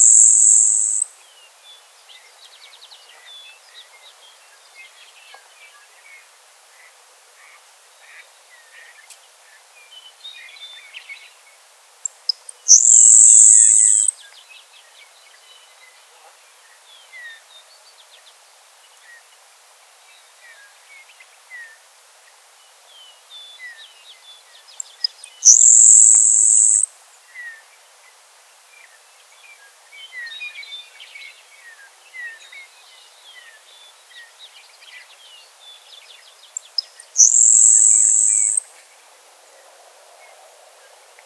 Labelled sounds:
Grasshopper Sparrow (Ammodramus savannarum)
- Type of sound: song